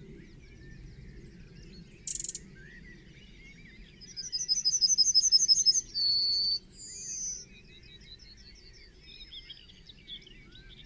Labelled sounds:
Yellowhammer (Emberiza citrinella)